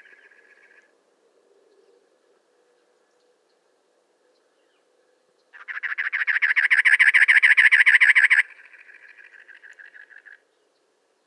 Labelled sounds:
Cactus Wren (Campylorhynchus brunneicapillus)